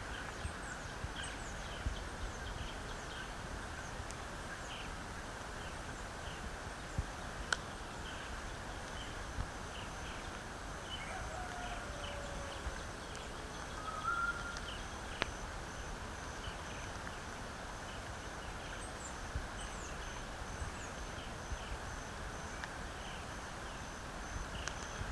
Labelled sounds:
Buff-bellied Hummingbird (Amazilia yucatanensis)
- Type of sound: song